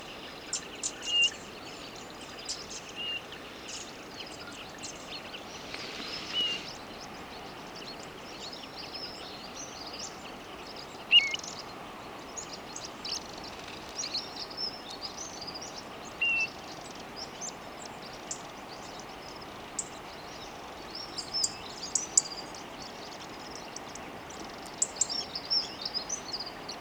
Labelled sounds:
European Golden Plover (Pluvialis apricaria)
- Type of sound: aberrant, flight call
- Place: Arrondissement de Quimper (near Cléden-Cap-Sizun), Finistere, Brittany, France
- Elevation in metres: 40
- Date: 2023-11-07 08:30